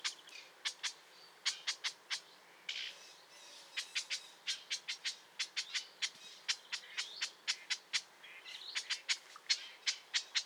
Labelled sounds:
Eurasian Reed Warbler (Acrocephalus scirpaceus)
- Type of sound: "dzec" call, alarm call, call
- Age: juvenile
- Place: Les Bréviaires, Yvelines, Île-de-France, France
- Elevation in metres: 170
- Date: 2019-08-03 06:30